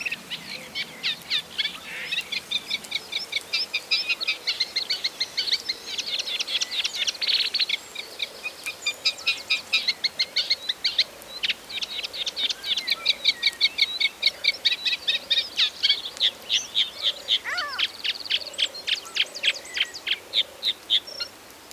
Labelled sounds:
Eurasian Reed Warbler (Acrocephalus scirpaceus)
- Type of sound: song
- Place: Kalmthout, Antwerpen, Vlaanderen, Belgium
- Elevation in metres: 10
- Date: 2019-05-15 00:00